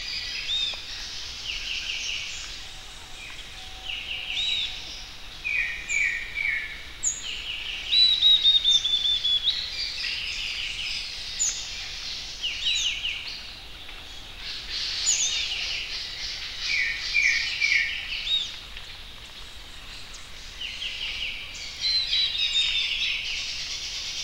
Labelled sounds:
Yellow-bellied Tyrannulet (Ornithion semiflavum)
- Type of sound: call, song
- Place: Bonampak, Chiapas, Mexico
- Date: 2003-04-10 10:45
- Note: ID certainty 100%. (Archiv. tape 165 side A track 18 seq. C)